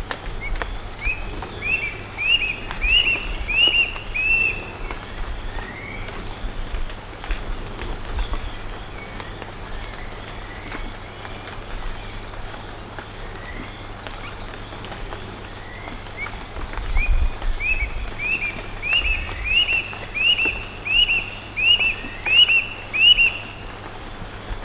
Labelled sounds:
Bright-rumped Attila (Attila spadiceus)
- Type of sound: song